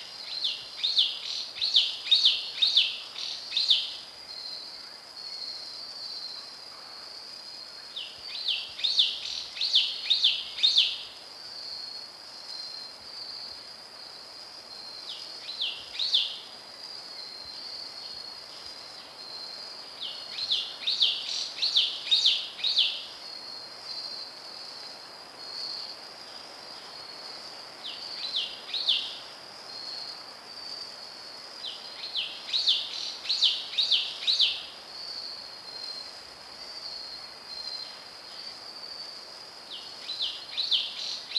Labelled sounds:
Yellow-green Grosbeak (Caryothraustes canadensis)
- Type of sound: dawn song